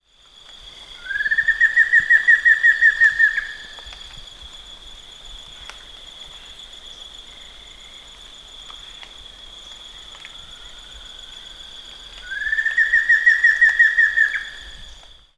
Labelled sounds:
Giant Antshrike (Batara cinerea)
- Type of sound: song
- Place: Guaraní, Misiónes, Argentina
- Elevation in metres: 360
- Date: 2018-04-29 08:00